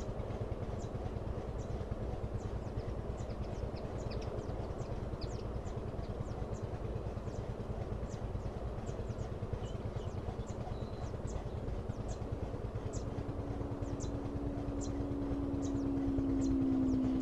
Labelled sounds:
Common Buttonquail (Turnix sylvaticus)
- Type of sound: song